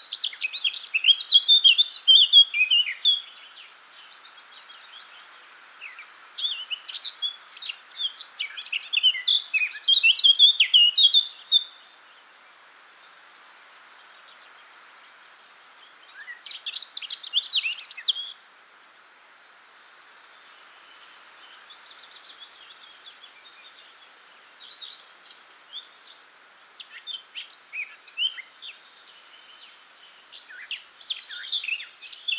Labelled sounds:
Eurasian Blackcap (Sylvia atricapilla)
- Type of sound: song